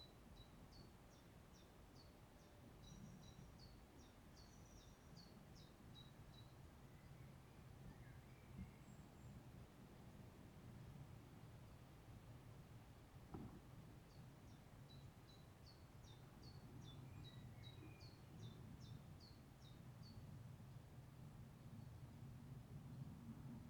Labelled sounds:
Common Chiffchaff (Phylloscopus collybita)